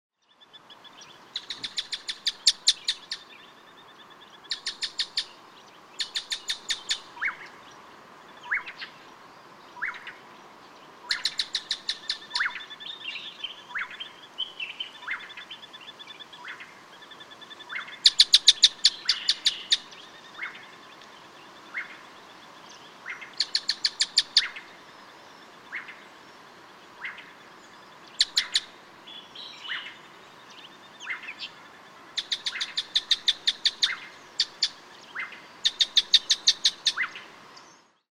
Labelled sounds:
Grey-headed Kingfisher (Halcyon leucocephala)
- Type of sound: call
- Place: Tujering, Gambia
- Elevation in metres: 20
- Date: 2018-06-25 08:00